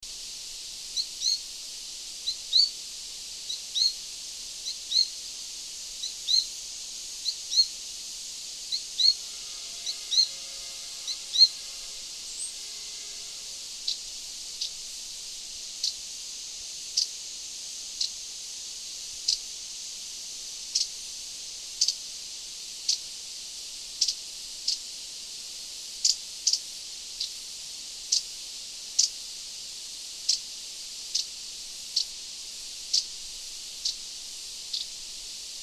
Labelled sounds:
Azara's Spinetail (Synallaxis azarae)
- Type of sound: call, song
- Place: San Pedro, Manu road, Cuzco, Peru
- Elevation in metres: 1500
- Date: 2011-11-04 10:50
- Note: Playback response